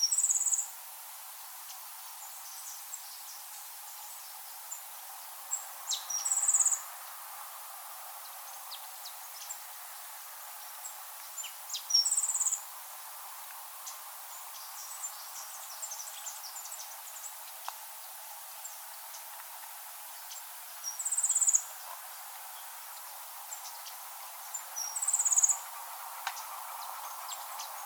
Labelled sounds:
Cinnamon-tailed Sparrow (Peucaea sumichrasti)
- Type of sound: song
- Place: About 9 mi W Tehuantepec, Oaxaca, Mexico
- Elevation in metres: 156
- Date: 2000-03-15 06:15
- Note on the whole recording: Songs (several types: trills and rapid jumbles), from two individuals in trashed roadside deciduous brush